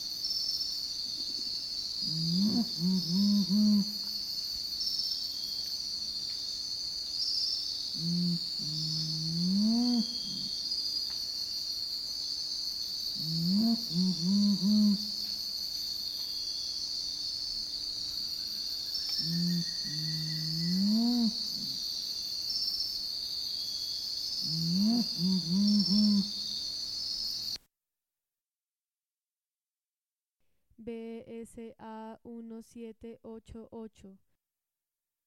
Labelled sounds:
Crestless Curassow (Mitu tomentosum)
- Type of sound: song